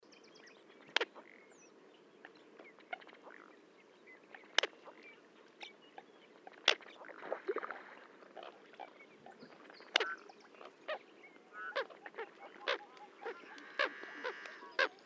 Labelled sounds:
American Coot (Fulica americana)
- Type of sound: call
- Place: Boies Reservior, Elko County, Nevada, United States
- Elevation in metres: 1800
- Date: 2019-06-13 08:50